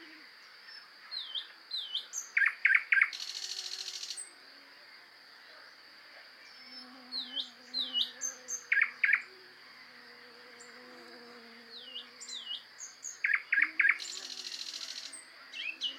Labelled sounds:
Thrush Nightingale (Luscinia luscinia)
- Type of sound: song